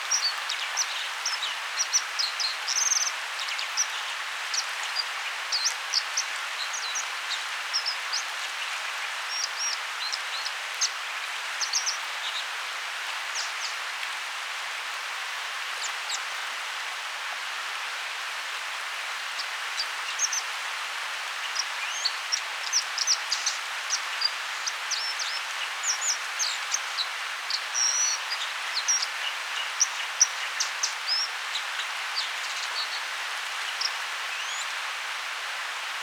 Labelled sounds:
White-throated Dipper (Cinclus cinclus)
- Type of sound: song
- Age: adult
- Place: River Teign, Dunsford, Devon, England, United Kingdom
- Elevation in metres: 90
- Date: 2019-03-05 14:20
- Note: This is not a high quality recording so I hardly know why I'm uploading it. However, as the natural habitat of Dippers consists only of fast flowing rivers (and the River Teign is no exception), I doubt I'll make a better recording any time soon. To make it a gentler experience for the listener I have applied a high pass filter (2000 Hz, 12 dB) and removed a number of clicks but I still doubt you'll find it enjoyable. Thankfully the bird was scared off by dogs so you won't have to endure it for long. I have generously rated the quality as C (quite some interference). Olympus LS-12 and Sennheiser ME66 on tripod